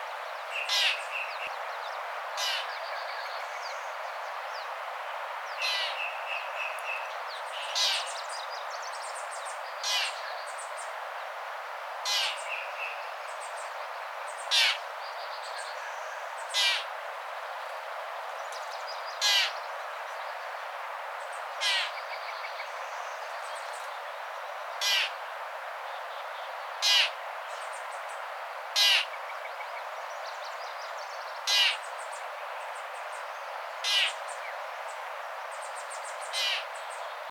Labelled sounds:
Yellow-breasted Chat (Icteria virens)
- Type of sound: call